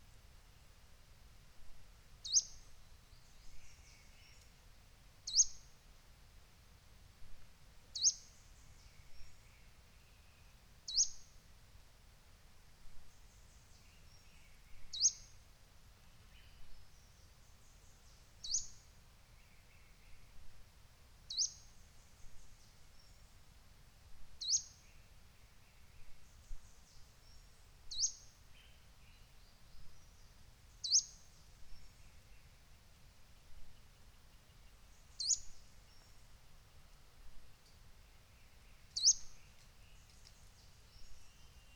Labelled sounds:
Plain Xenops (Xenops minutus)
- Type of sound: call